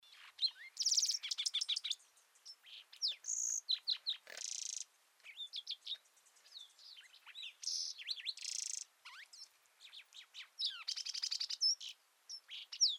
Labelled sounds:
Green-tailed Towhee (Pipilo chlorurus)
- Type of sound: song
- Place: Round Valley, Chiricahua Mountains, Cochise Co., Arizona, United States
- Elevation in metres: 1300
- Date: 2008-10-03 07:32
- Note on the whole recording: wintering bird (or migrant); div cut, 2nd part